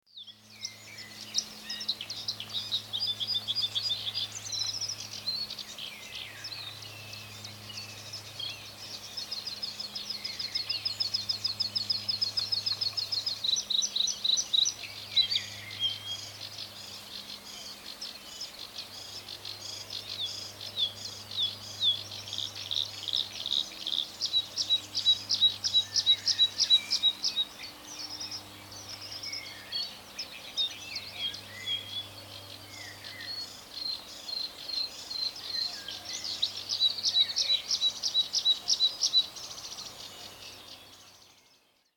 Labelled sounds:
Bluethroat (Luscinia svecica)
- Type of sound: song
- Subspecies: cyanecula
- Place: Flevoland, Netherlands
- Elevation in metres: -2
- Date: 2002-06-01